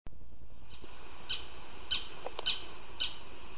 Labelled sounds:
Saffron-crested Tyrant-Manakin (Neopelma chrysocephalum)
- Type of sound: song
- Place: Allpahuayo-Mishana Reserve, Loreto, Peru
- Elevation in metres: 100